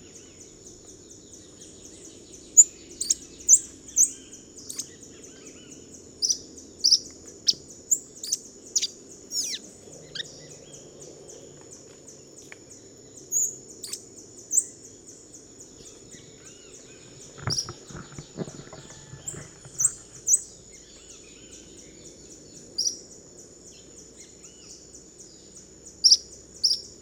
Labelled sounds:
Scaly-breasted Hummingbird (Phaeochroa cuvierii)
- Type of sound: song